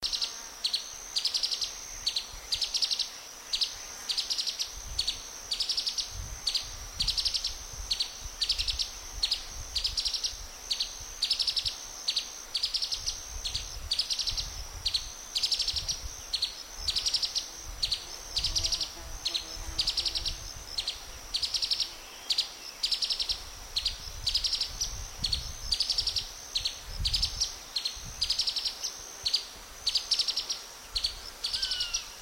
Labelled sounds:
Streaked Spiderhunter (Arachnothera magna)
- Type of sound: song
- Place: Phanoenthung km 26, Kaengkrachan NP, Thailand
- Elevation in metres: 900
- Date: 2017-11-15 08:30